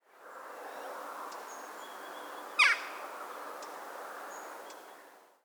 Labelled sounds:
Western Jackdaw (Coloeus monedula)
- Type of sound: flight call
- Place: Tartu, Tartu City, Tartu maakond, Estonia
- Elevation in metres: 70
- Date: 2023-07-30 06:30
- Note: Kya-call. Hpf